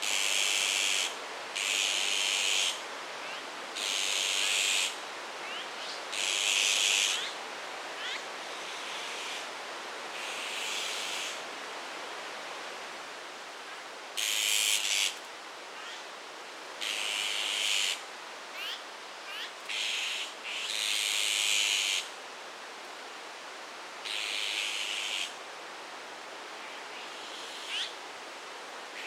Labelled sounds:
Azure-winged Magpie (Cyanopica cyanus)
- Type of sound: call
- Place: Gurve, Jeollanam-do, South Korea
- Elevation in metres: 220
- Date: 2020-06-19 19:17